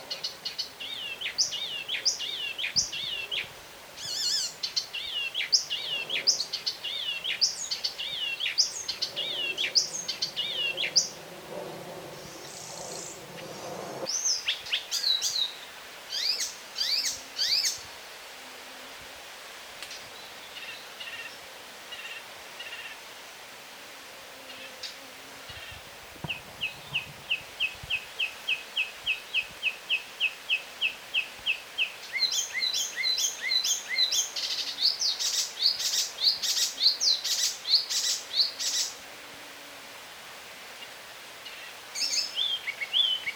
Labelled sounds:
Icterine Warbler (Hippolais icterina)
- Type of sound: song